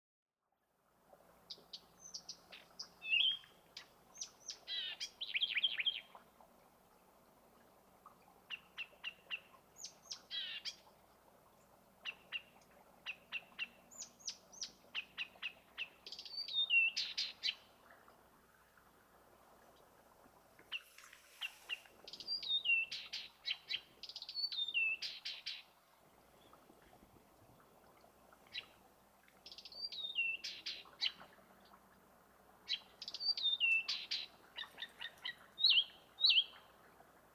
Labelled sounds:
Blyth's Reed Warbler (Acrocephalus dumetorum)
- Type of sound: song
- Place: Stange, Hedmark, Norway
- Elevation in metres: 150
- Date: 2016-06-14 01:00